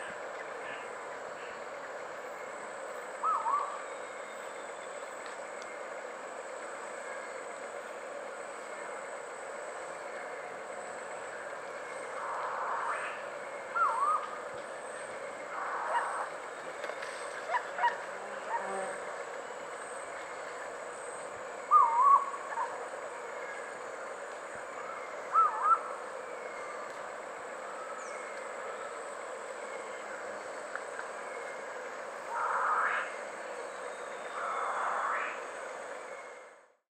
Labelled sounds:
Purple-throated Fruitcrow (Querula purpurata)
- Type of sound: call